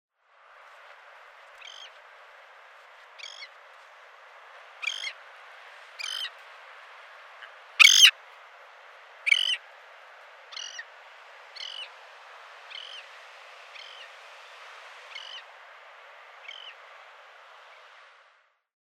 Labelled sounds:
Royal Tern (Thalasseus maximus)
- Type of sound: flight call
- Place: Jetty Park, Port Canaveral, Florida, United States
- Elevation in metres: 0
- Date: 2014-01-08 07:50
- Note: adult flying low along beach with fish